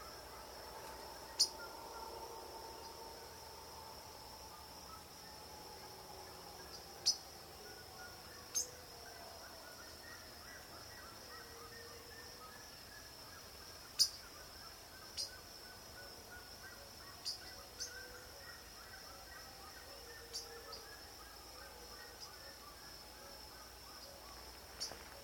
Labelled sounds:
Magpie Tanager (Cissopis leverianus)
- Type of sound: call
- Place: Rosário Oeste, Mato Grosso, Brazil
- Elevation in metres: 200
- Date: 2013-08-01 08:00